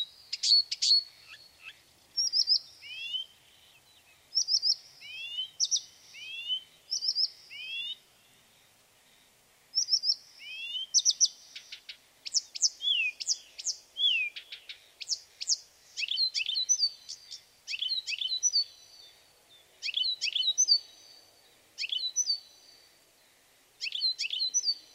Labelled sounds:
Blyth's Reed Warbler (Acrocephalus dumetorum)
- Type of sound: song